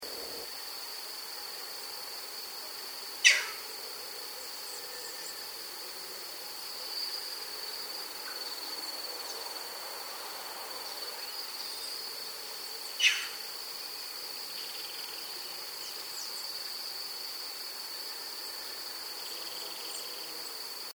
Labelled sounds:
Striated Heron (Butorides striata)
- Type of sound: flight call
- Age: adult
- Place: Rio João Mendes, Niterói, Rio de Janeiro, Brazil
- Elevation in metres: 5
- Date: 2020-07-24 07:55